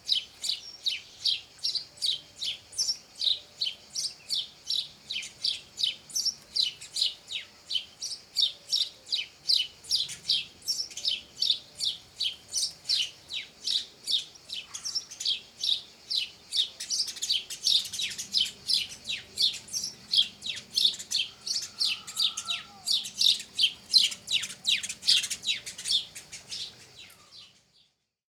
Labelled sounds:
House Sparrow (Passer domesticus)
- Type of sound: call